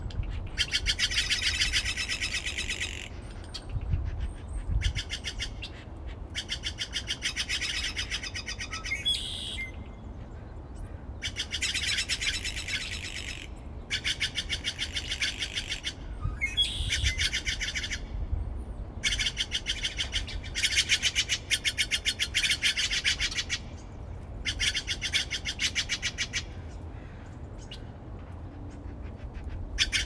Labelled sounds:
Steller's Jay (Cyanocitta stelleri)
- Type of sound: call, song
- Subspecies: stelleri
- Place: Ballinger Park, Mountlake Terrace, Snohomish County, Washington, United States
- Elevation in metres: 90
- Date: 2019-01-28 10:53
- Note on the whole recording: Group of 11 individuals in a hawthorn. Most were vocalizing using a variety of call repertoire, but occasionally one or 2 would break into complex sotto voce song